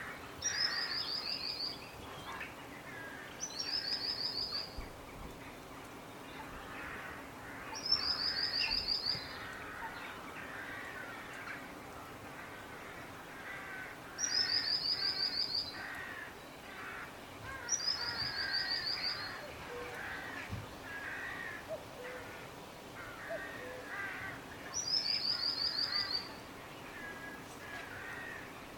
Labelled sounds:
Common Sandpiper (Actitis hypoleucos)
- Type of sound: flight call
- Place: Saint-Jean-le-Thomas, Manche, Normandie, France
- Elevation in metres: 10
- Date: 2021-05-02 12:00